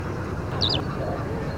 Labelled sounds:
Eurasian Skylark (Alauda arvensis)
- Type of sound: flight call
- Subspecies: arvensis
- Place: Oudewater, Oudewater, Utrecht, Netherlands
- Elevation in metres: 0
- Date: 2021-10-10 9:45